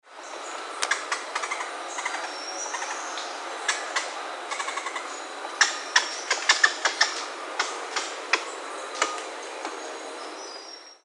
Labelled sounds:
Powerful Woodpecker (Campephilus pollens)
- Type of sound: call
- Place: Parque Natural Chicaque, Cundinamarca, Colombia
- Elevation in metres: 2240
- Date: 2014-02-17 10:00